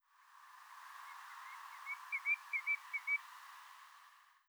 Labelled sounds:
Common Greenshank (Tringa nebularia)
- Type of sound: nocturnal flight call, song
- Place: Feuguerolles-Bully (Feuguerolles bourg), Calvados, Normandie, France
- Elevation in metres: 60
- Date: 2023-04-19 05:28